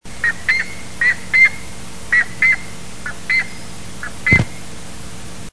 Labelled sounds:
Buff-necked Ibis (Theristicus caudatus)
- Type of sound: flight call
- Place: Brazil Barroquinha, Ceará State, Brazil
- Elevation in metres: 11
- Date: 2006-05-20 14:00